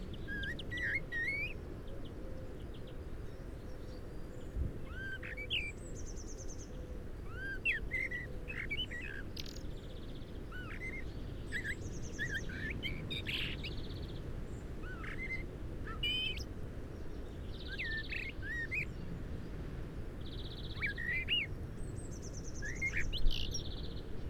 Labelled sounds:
Common Blackbird (Turdus merula)
- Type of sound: song